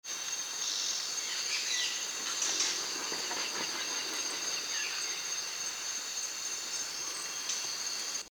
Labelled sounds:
White-winged Duck (Asarcornis scutulata)
- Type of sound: wingsound
- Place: Prey Veng, Preah Vihear, Cambodia
- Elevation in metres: 90
- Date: 2012-12-25 17:48
- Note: I miss the call :) Congratulations Jeppec to XC122241